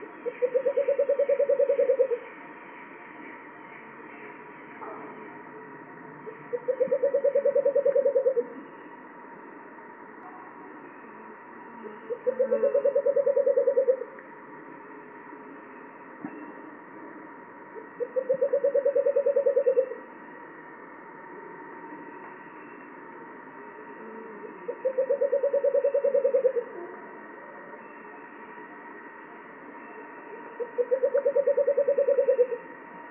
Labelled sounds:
Negros Bleeding-heart (Gallicolumba keayi)
- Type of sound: song
- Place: Libertad (near Buruanga), Aklan, Western Visayas, Philippines
- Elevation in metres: 360
- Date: 2017-05-28 06:30